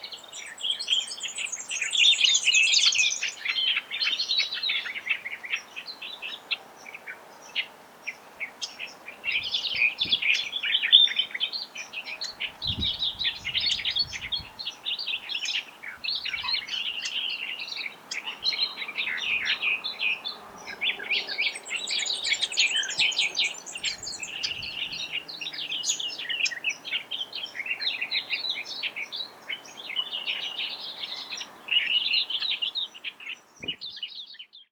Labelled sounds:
Australian Reed Warbler (Acrocephalus australis)
- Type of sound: song